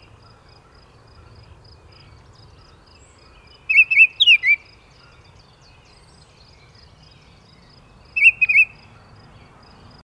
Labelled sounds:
Baltimore Oriole (Icterus galbula)